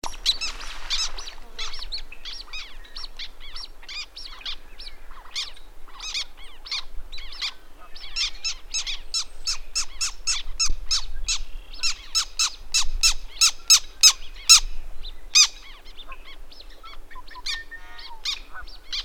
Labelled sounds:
Black Tern (Chlidonias niger)
- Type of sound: call
- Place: 3 km south of Fishing Lake, SK, Canada
- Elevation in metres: 3
- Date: 2013-06-04 19:04